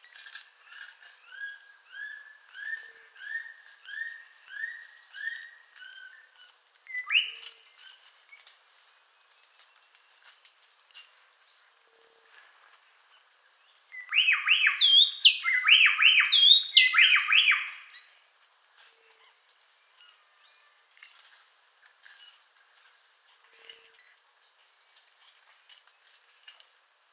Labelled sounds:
Moustached Wren (Pheugopedius genibarbis)
- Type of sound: song